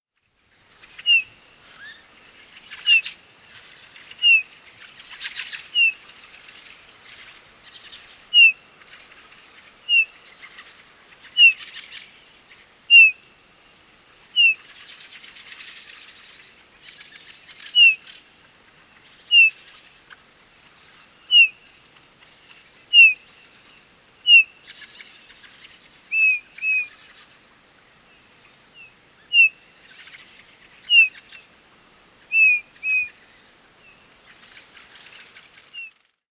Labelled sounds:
Eurasian Bullfinch (Pyrrhula pyrrhula)
- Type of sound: call
- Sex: male
- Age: adult
- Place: Källslätten, Falun, Dalarna, Sweden
- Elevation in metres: 300
- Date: 2019-11-09 13:00
- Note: One single male perched in a tree top